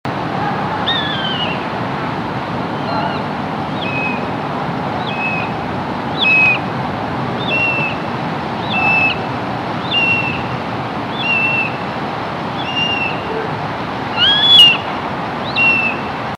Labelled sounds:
Short-tailed Hawk (Buteo brachyurus)
- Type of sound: flight call
- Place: Tijuca National Park - RJ, Brazil
- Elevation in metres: 900
- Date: 2005-07-24 13:30